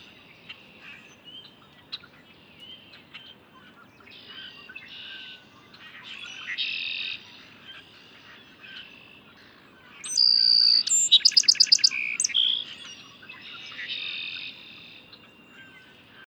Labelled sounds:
Song Sparrow (Melospiza melodia)
- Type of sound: song